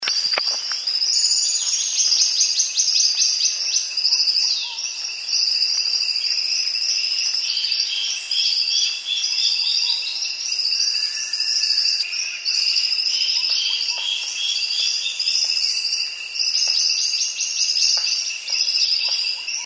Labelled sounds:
Plain Xenops (Xenops minutus)
- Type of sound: song
- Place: Brownsweg, Brokopondo, Suriname
- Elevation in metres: 500
- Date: 2017-11-14 07:38